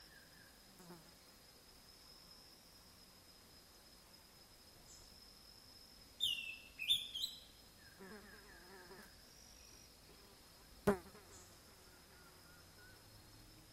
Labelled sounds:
Greenish Schiffornis (Schiffornis virescens)
- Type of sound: flight call, song
- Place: Parque Provincial Cruce Caballero, San Pedro, Misiones, Argentina
- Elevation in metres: 615
- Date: 2012-05-17 17:32
- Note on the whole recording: Distance to mic. 10m. Another countersinging later in cut. Open old growth Atlantic forest